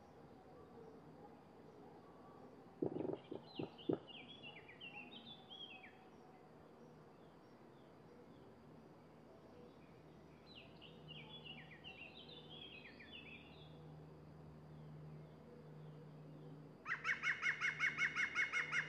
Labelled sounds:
European Green Woodpecker (Picus viridis)